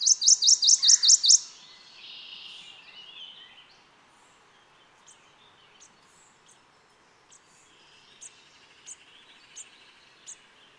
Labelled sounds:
Prothonotary Warbler (Protonotaria citrea)